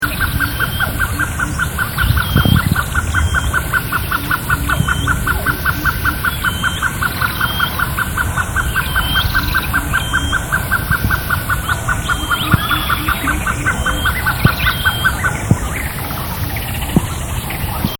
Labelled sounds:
Oriental Pied Hornbill (Anthracoceros albirostris)
- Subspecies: convexus
- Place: Pematanggadung, West Kalimantan, Borneo, Indonesia
- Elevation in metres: 10
- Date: 2008-12-04 6:46